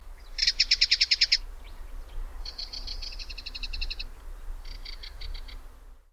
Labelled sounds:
Sardinian Warbler (Curruca melanocephala)
- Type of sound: alarm call
- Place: Lucciana, Haute-Corse, Corse, France
- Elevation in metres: 0
- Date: 2011-04-04 07:00